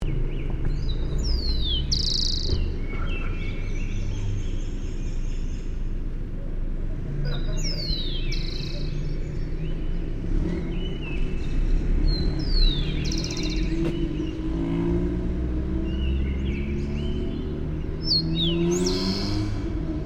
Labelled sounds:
Rufous-collared Sparrow (Zonotrichia capensis)
- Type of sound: song
- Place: Quito, Distrito Metropolitano de Quito, Pichincha, Ecuador
- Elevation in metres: 2800
- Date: 2014-01-23 04:30
- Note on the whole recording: No filtering, background noise is traffic